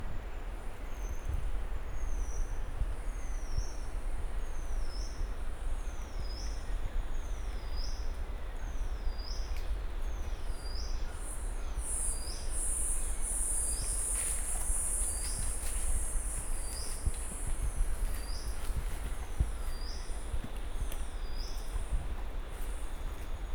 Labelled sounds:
Brazilian Laniisoma (Laniisoma elegans)
- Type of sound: song
- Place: Green Trail, Reserva Ecológica de Guapiaçu, RJ, Brazil
- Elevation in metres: 300
- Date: 2019-11-04 16:04